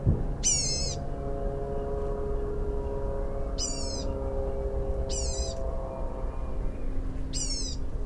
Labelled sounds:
Blue-grey Gnatcatcher (Polioptila caerulea)
- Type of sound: call
- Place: Zona arqueológica de Teotihuacán, México, Mexico
- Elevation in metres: 2300
- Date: 2015-11-22 11:30